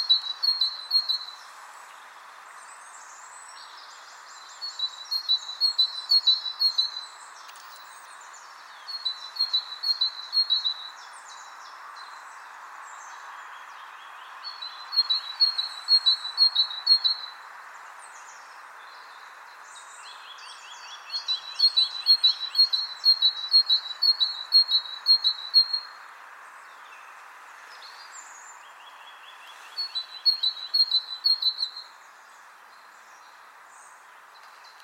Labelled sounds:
Great Tit (Parus major)
- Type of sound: song